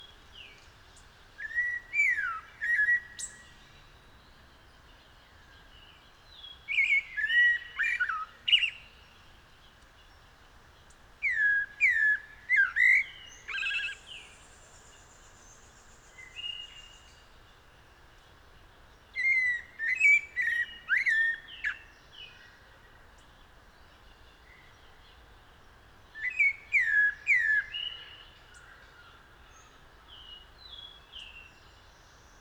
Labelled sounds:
Rufous-backed Thrush (Turdus rufopalliatus)
- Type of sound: song
- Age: adult
- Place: Lomas de Bezares Miguel Hidalgo Mexico city, Mexico
- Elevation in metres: 2500
- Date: 2020-07-12 08:00